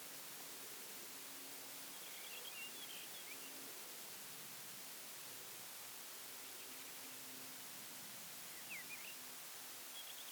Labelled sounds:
Common Rock Thrush (Monticola saxatilis)
- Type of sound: song